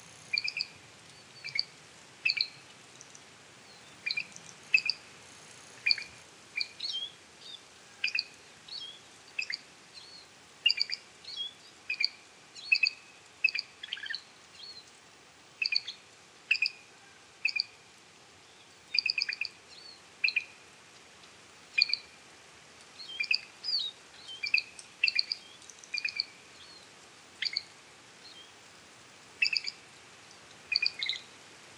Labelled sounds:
Great Grey Shrike (Lanius excubitor)
- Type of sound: song